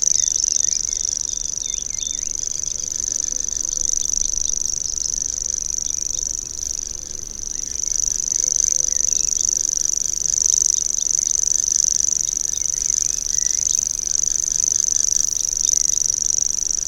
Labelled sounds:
Sedge Warbler (Acrocephalus schoenobaenus)
- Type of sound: song